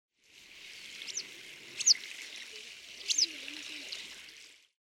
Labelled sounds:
Western Yellow Wagtail (Motacilla flava)
- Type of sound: flight call
- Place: Gefersa reservoir, Addis Ababa, Ethiopia
- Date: 2015-11-29 16:00